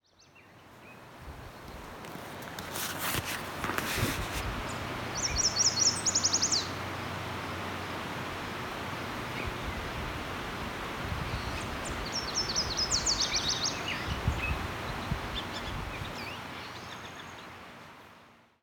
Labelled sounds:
American Yellow Warbler (Setophaga aestiva)
- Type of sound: song
- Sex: male
- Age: adult
- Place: Old St Vrain Rd, Boulder Cty, CO, United States
- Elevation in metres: 1700
- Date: 2021-05-14 9:11
- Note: natural vocalization from singing male near the top of a cotton wood, male number 3